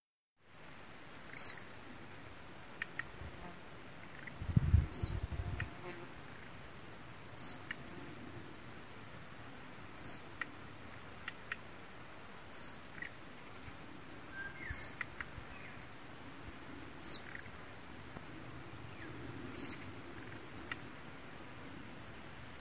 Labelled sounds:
Thrush Nightingale (Luscinia luscinia)
- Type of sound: alarm call, call
- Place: Grzedy, NP Bierbza, Poland
- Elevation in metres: 120
- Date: 2017-07-12 09:00